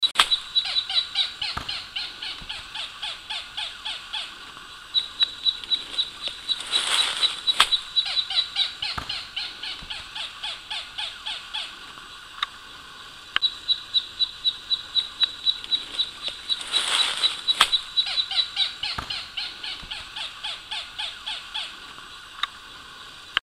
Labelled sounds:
Bicolored Hawk (Accipiter bicolor)
- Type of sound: call, song
- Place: Serra Grande-Pão de Açúcar-alagoas-Brasil, Brazil
- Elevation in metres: 320
- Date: 2012-12-02 08:30